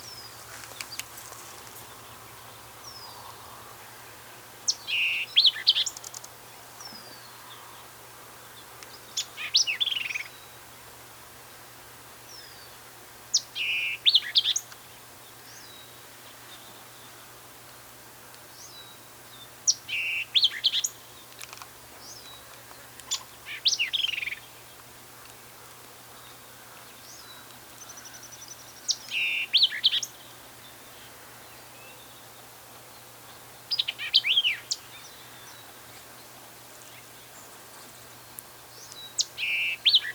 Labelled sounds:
White-eyed Vireo (Vireo griseus)
- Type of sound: song
- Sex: male
- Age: adult
- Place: Bishop, Inyo, California, United States
- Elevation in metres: 1300
- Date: 2022-08-03 09:00
- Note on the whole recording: Out of range in heavy molt. Tascam DR-05 Audacity